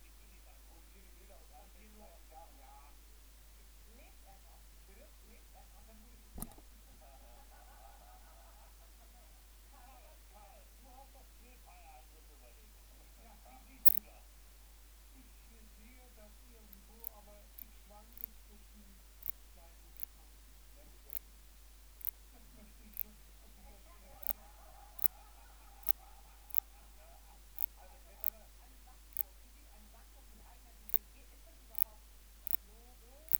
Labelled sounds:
Mediterranean Katydid (Phaneroptera nana)
- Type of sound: calling song